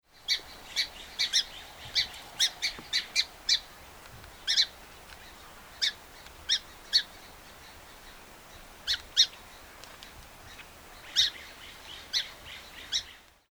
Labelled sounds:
Song Sparrow (Melospiza melodia)
- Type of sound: call
- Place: Briones Res. Overlook, Orinda, Contra Costa County, California, United States
- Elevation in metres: 190
- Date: 2015-09-05 10:00
- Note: Calls from two individuals in the foreground, and possibly two in the background